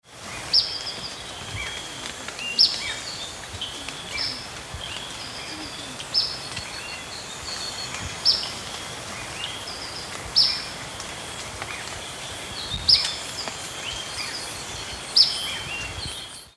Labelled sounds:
Ornate Flycatcher (Myiotriccus ornatus)
- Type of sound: call
- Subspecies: stellatus
- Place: Pichincha: ridge between Río Mindo and Río Nambillo, 3 km SE Mindo, Ecuador
- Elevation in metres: 1600
- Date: 1995-12-04 05:40